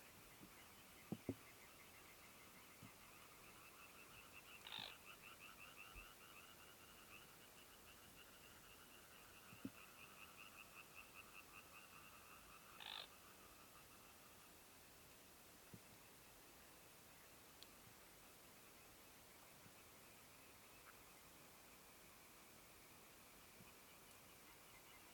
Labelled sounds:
Baillon's Crake (Zapornia pusilla)
- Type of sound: call